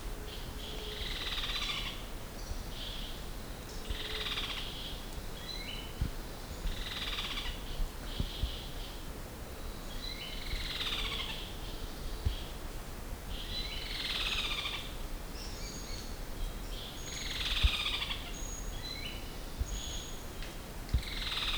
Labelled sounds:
Buff-throated Foliage-gleaner (Automolus ochrolaemus)
- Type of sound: song
- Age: adult
- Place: SHBHNP, Belize
- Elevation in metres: 180
- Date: 2022-09-13 10:00